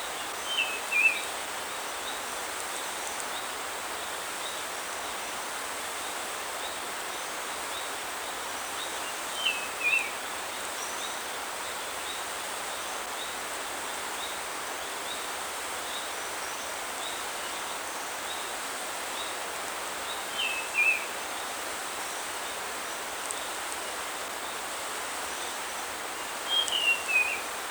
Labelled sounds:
Olive-flanked Ground Robin (Cossypha anomala)
- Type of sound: song